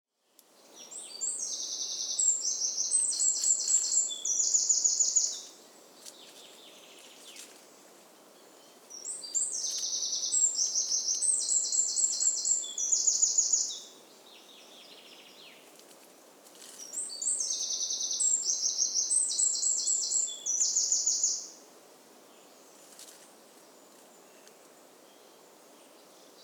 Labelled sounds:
Eurasian Wren (Troglodytes troglodytes)
- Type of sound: song
- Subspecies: hyrcanus
- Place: Makarud, Mazandaran Province, Iran
- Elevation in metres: 1400
- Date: 2022-04-19 06:10